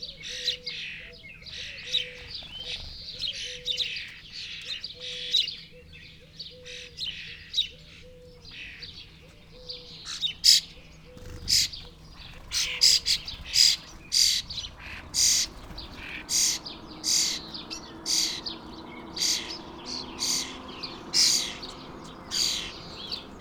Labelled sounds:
Common Starling (Sturnus vulgaris)